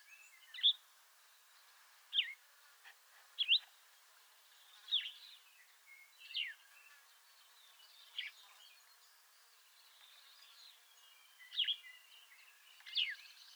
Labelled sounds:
Grey Vireo (Vireo vicinior)
- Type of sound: song